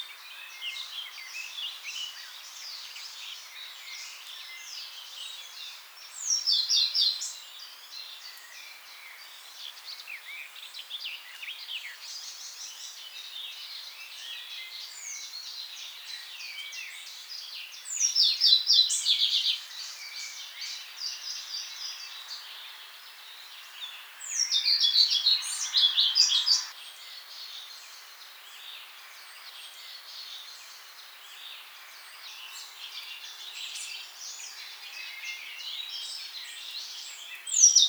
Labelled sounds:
European Pied Flycatcher (Ficedula hypoleuca)
- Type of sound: song